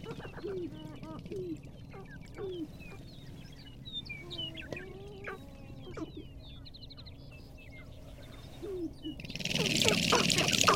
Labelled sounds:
Sharp-tailed Grouse (Tympanuchus phasianellus)
- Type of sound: lekking